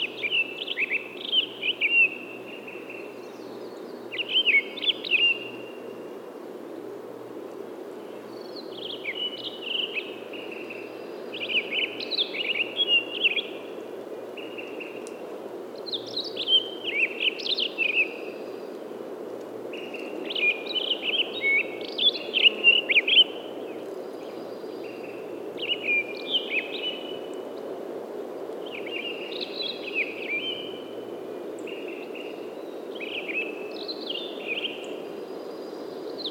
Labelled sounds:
Townsend's Solitaire (Myadestes townsendi)